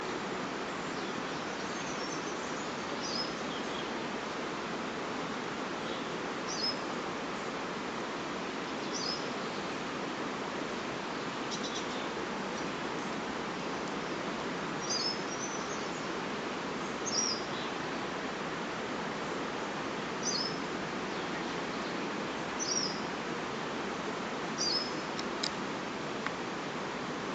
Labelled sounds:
Andean Siskin (Spinus spinescens)
- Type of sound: flight call, song
- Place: Quebrada la Vieja, Bogotá, Colombia
- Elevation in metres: 2700
- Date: 2016-02-09 08:30